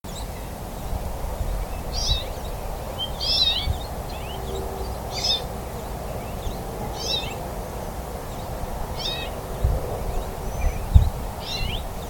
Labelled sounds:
Common Rosefinch (Carpodacus erythrinus)
- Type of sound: call
- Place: Lappeenranta, Lappeenranta, South Karelia, Finland
- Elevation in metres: 10
- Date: 2021-07-23 06:15